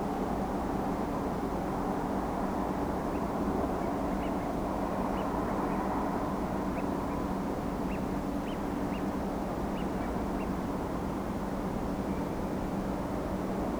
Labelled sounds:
Eurasian Wigeon (Mareca penelope)
- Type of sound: nocturnal flight call
- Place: Mouroux, Seine-et-Marne, Île-de-France, France
- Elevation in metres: 140
- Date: 2024-03-22 02:30